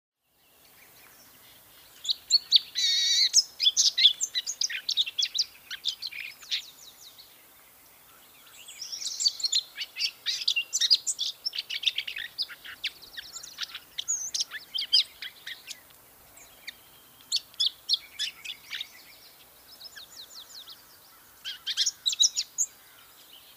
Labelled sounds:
Song Sparrow (Melospiza melodia)
- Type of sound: song
- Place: Monument Rd and nearby trails, Tijuana River Valley, San Diego, California, United States
- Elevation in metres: 10
- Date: 2019-06-26 06:22